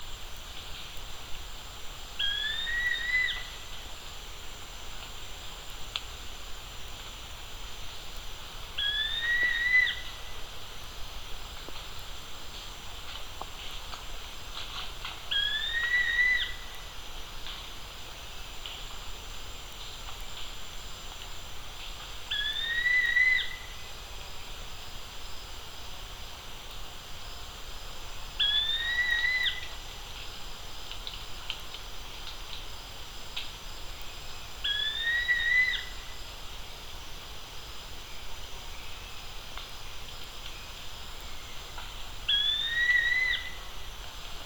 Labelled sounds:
Rufous-tailed Flatbill (Ramphotrigon ruficauda)
- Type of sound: song
- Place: Tabajos tracks, Sao Gabriel da Cachoeira, Amazonas, Brazil
- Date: 2006-07-24 08:00
- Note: ID certainty 100%. (Archiv. tape 394 side A track 2 seq. B)